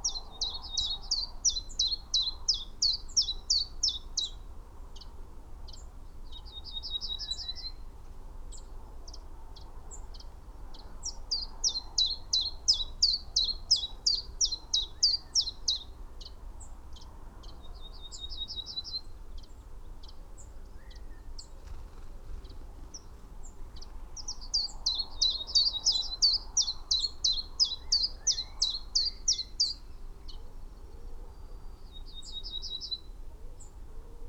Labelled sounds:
Common Chiffchaff (Phylloscopus collybita)